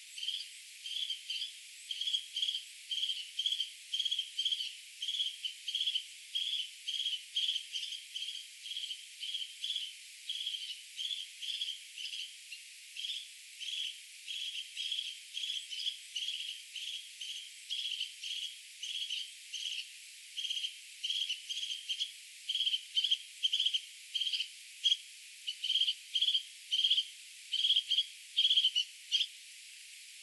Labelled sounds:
European Crested Tit (Lophophanes cristatus)
- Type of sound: alarm call